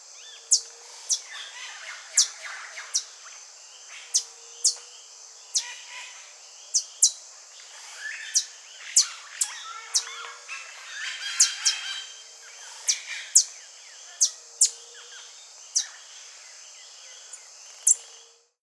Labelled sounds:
Green Honeycreeper (Chlorophanes spiza)
- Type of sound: call, flight call
- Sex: male
- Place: Reserva Natural Palmarí, Rio Javarí, AM, Brazil
- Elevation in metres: 80
- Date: 2018-10-12 15:30